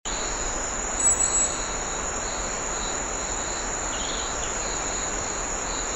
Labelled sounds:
Turquoise Cotinga (Cotinga ridgwayi)
- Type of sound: call, flight call
- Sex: male
- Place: Corcovado National Park, Puntarenas, Costa Rica
- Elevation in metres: 100
- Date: 2010-10-30 16:30